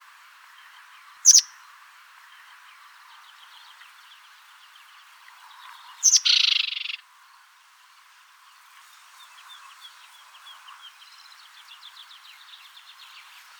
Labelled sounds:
Sombre Tit (Poecile lugubris)
- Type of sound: call
- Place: Comuna Niculițel, Județul Tulcea, Romania
- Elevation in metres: 60
- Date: 2014-06-24 06:00
- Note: Some birds are perched on a deciduous tree in a meadow